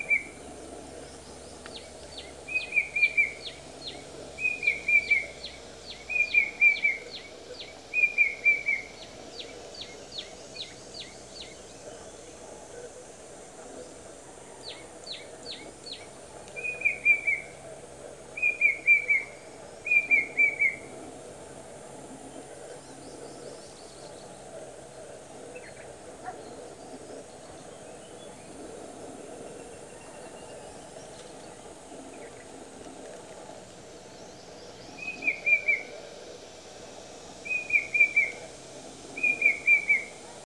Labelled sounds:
Banded Bay Cuckoo (Cacomantis sonneratii)
- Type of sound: call
- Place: Chiplun, Ratnagiri, Maharashtra, India
- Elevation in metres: 10
- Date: 2014-04-25 03:30